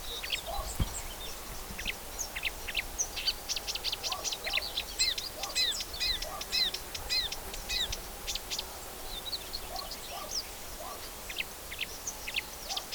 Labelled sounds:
Marsh Warbler (Acrocephalus palustris)
- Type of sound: song
- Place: L'viv, Pustomytivs'kyi district, Lviv Oblast, Ukraine
- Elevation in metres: 320
- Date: 2017-06-20 08:30
- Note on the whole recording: Hidden at first then perched up on small tree briefly